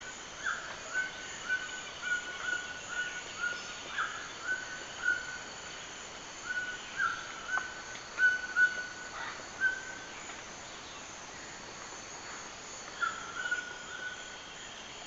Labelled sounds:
White-throated Toucan (Ramphastos tucanus)
- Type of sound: song
- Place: Puerto Ajacucho, Venezuela
- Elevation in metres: 160
- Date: 2011-03-24 07:30